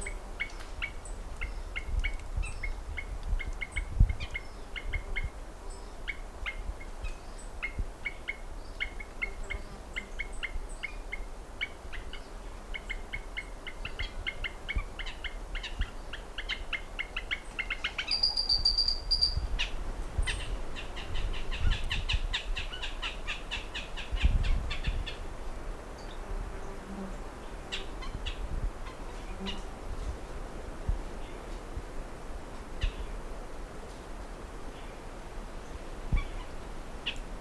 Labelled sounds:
Colombian Mountain Grackle (Macroagelaius subalaris)